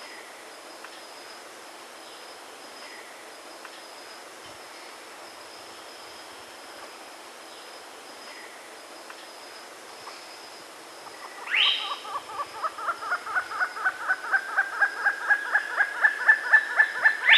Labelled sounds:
White-collared Kite (Leptodon forbesi)
- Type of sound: song